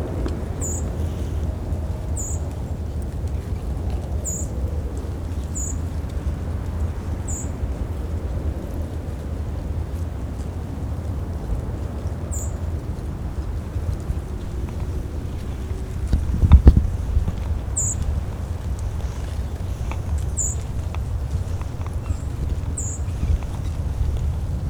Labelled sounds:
White-throated Sparrow (Zonotrichia albicollis)
- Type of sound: flight call